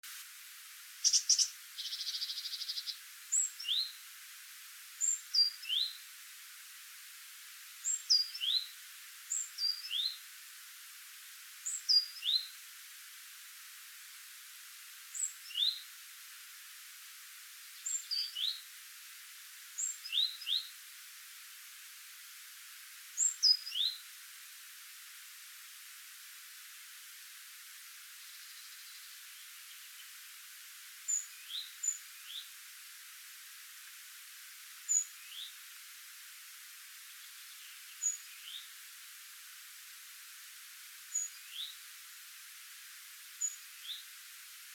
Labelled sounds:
Great Tit (Parus major)
- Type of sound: call
- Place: Siebentischwald, Augsburg, Bavarian Swabia, Bavaria -rewe.tassi 1, Germany
- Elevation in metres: 500
- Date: 2017-03-10 11:00